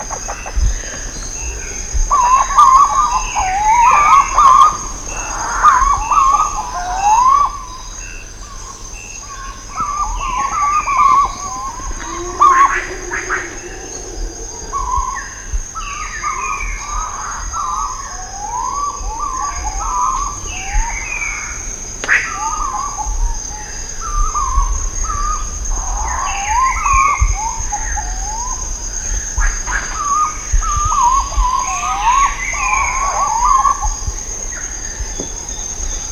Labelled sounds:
Purple-throated Fruitcrow (Querula purpurata)
- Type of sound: call
- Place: Bilsa Research Station, Ecuador
- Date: 2001-10-10 08:00
- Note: Perch height 25 m. Distance to mike: 30 m. calls by 2-3 individuals in a fruiting tree. Habitat: Evergreen foothill forest, Ridge-top. Ref: EC06A180